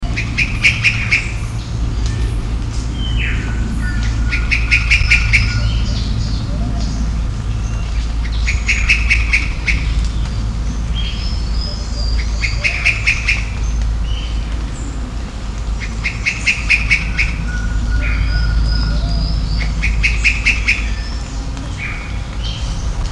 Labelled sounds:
White-collared Foliage-gleaner (Anabazenops fuscus)
- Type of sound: alarm call, call, song
- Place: Fazenda Capricornio, Ubatuba, Brazil
- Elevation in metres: 30
- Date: 2001-10-22 07:00